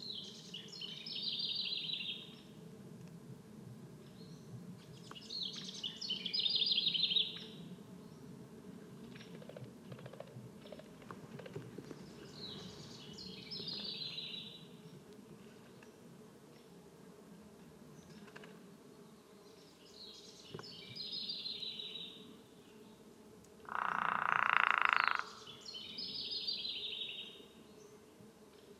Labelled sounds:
Hairy Woodpecker (Leuconotopicus villosus)
- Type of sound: drumming